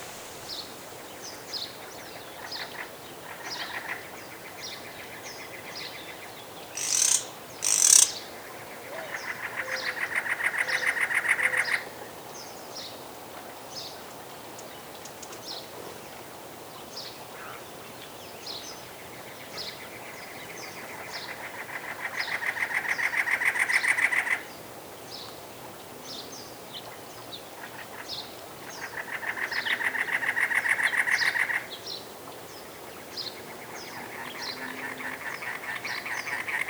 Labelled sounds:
Cactus Wren (Campylorhynchus brunneicapillus)